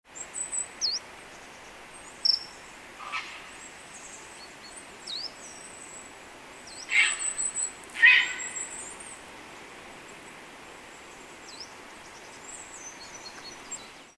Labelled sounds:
Yellow-browed Warbler (Phylloscopus inornatus)
- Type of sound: call
- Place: Darłowo (near Gleźnowo), sławieński, Województwo zachodniopomorskie, Poland
- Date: 2016-10-01 10:40